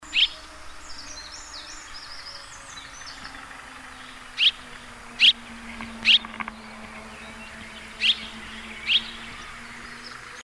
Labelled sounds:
Red-rumped Swallow (Cecropis daurica)
- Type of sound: flight call
- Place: El Bages (near Marganell), Barcelona, Catalunya, Spain
- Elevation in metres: 700
- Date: 2010-04-26 10:45